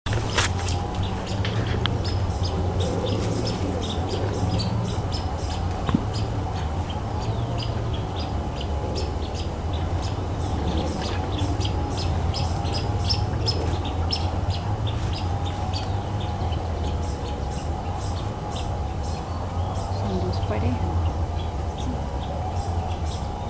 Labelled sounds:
Blue-winged Teal (Spatula discors)
- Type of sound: song
- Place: Parque Nacional Natural Chingaza, Cundinamarca, Colombia
- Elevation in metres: 2900
- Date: 2012-08-01 08:39